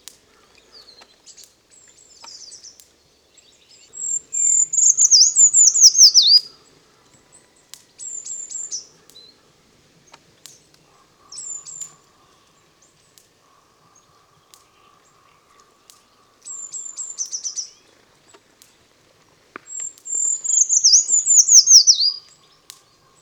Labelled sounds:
Eurasian Treecreeper (Certhia familiaris)
- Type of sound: song